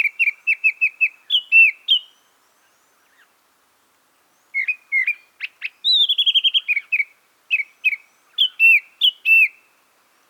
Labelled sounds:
White-throated Robin-Chat (Cossypha humeralis)
- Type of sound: song